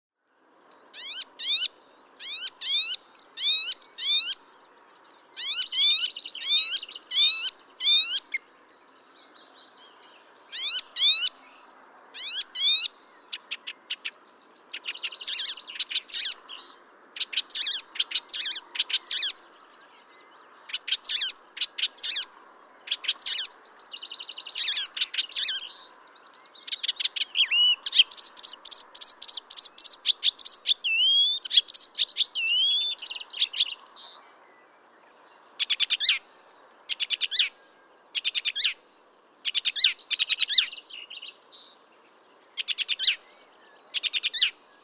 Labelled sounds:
Icterine Warbler (Hippolais icterina)
- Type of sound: song
- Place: Groot Schietveld, Brecht, Antwerpen, Belgium
- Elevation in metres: 20
- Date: 2018-05-20 06:40